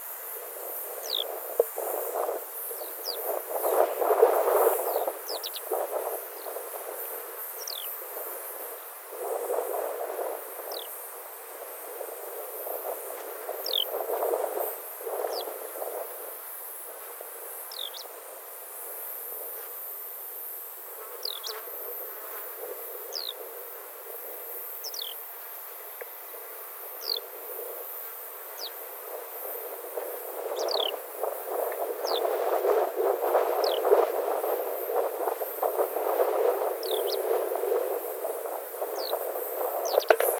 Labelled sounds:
Eurasian Skylark (Alauda arvensis)
- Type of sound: flight call